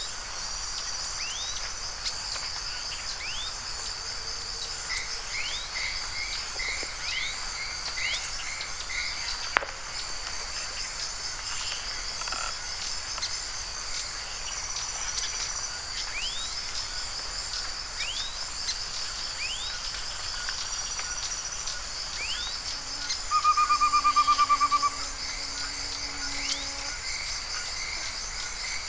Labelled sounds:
Amazonian Pygmy Owl (Glaucidium hardyi)
- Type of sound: song